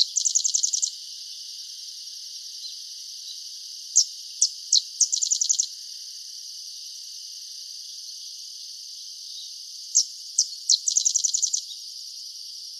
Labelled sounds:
Sedge Wren (Cistothorus stellaris)
- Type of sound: song